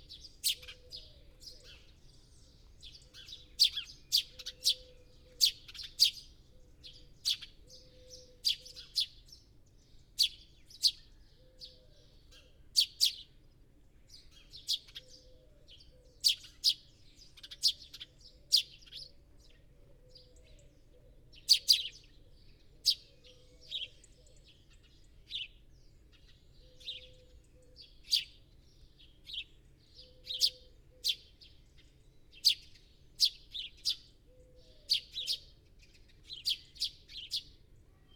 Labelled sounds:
Eurasian Tree Sparrow (Passer montanus)
- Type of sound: call